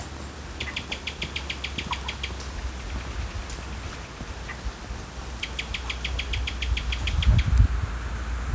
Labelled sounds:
Cuban Tody (Todus multicolor)
- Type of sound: song
- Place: La Palma, Pinar del Río, Cuba
- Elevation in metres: 260
- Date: 2017-03-22 15:11